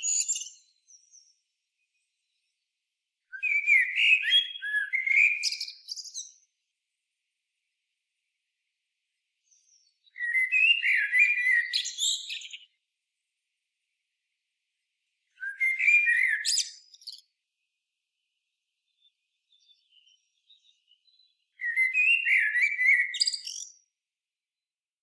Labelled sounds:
Common Blackbird (Turdus merula)
- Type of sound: song